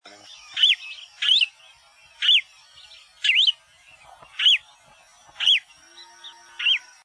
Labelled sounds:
Yellow-rumped Marshbird (Pseudoleistes guirahuro)
- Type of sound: call, song
- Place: San Miguel Potrero Departamento de Itapúa, Paraguay
- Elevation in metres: 280
- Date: 2001-10-28 10:00
- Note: Sounds of one flying bird